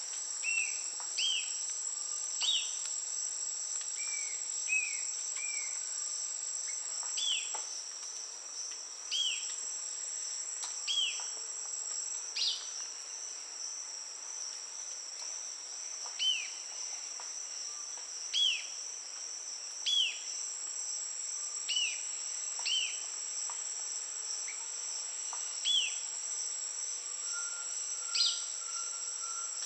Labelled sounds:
Ihering's Antwren (Myrmotherula iheringi)